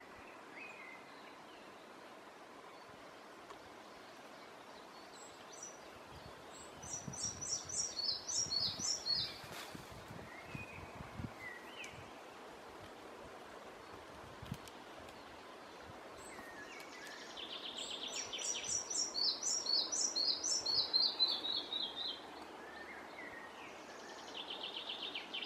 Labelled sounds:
Red-breasted Flycatcher (Ficedula parva)
- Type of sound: song
- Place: Syunik Province, Armenia
- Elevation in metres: 1280
- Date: 2019-05-08 13:00
- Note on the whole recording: 1st summer male